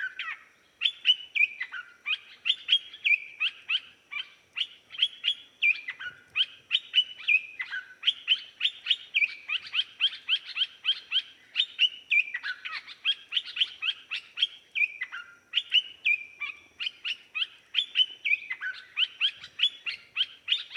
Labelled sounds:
Dark-capped Bulbul (Pycnonotus tricolor)
- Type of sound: call